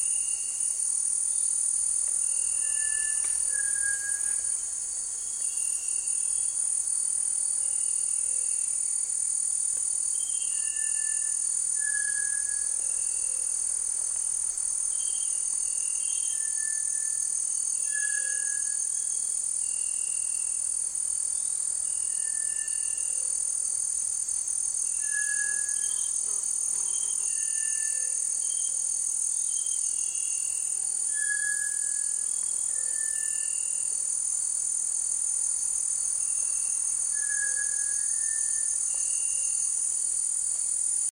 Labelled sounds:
Cinereous Tinamou (Crypturellus cinereus)
- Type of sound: song